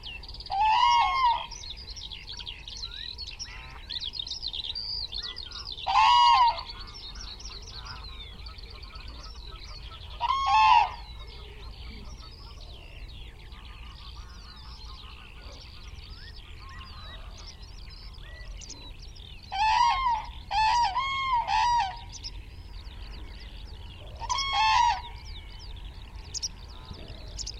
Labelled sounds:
Common Crane (Grus grus)
- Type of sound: song